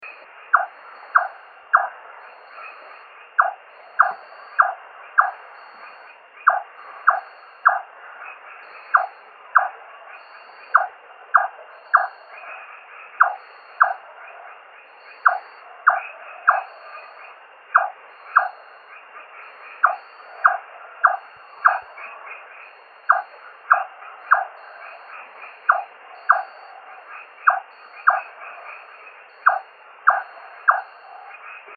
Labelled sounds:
Large-tailed Nightjar (Caprimulgus macrurus)
- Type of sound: song
- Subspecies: schlegelii
- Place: Baliem Valley, Indonesia
- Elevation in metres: 3400
- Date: 2009-07-27